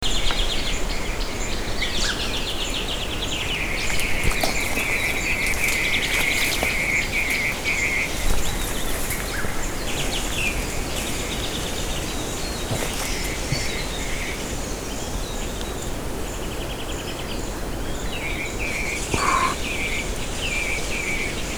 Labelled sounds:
Clarke's Weaver (Ploceus golandi)
- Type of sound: call
- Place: Malindi, Kilifi, Kenya
- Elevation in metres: 20
- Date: 2013-08-29 08:30